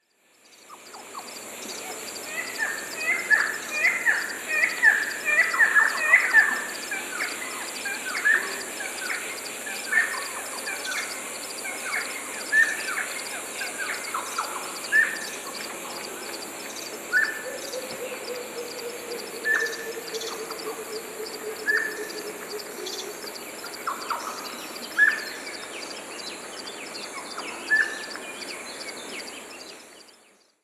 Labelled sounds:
Hornbill Friarbird (Philemon yorki)
- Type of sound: call, song
- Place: Cow Bay, Douglas Shire, Queensland, Australia
- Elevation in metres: 50
- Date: 2017-01-18 07:30